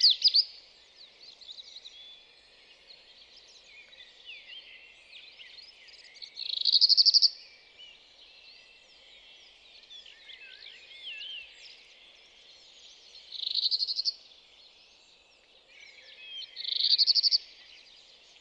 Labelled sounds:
Black Redstart (Phoenicurus ochruros)
- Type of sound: song